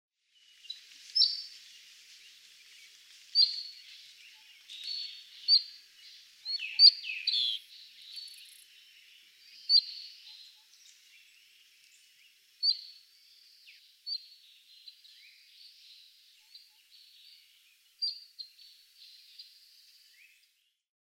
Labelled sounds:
Cinnamon-chested Bee-eater (Merops oreobates)
- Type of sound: call
- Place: Arusha National Park, Arusha, Tanzania
- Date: 2019-11-08 09:30